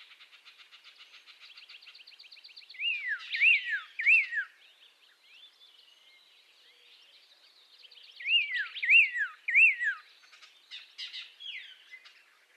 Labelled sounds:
Pyrrhuloxia (Cardinalis sinuatus)
- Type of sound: song